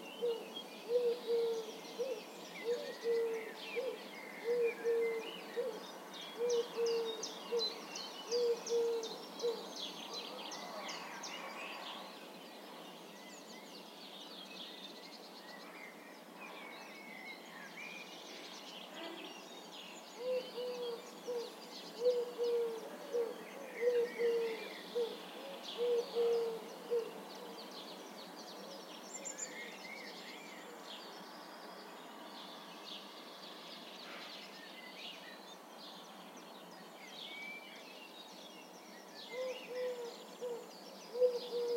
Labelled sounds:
Eurasian Collared Dove (Streptopelia decaocto)